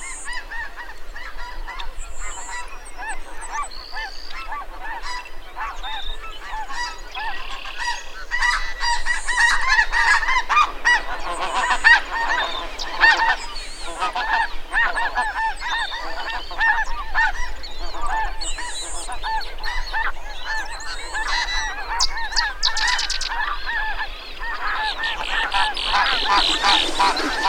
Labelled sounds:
Snow Goose (Anser caerulescens)
- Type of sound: flight call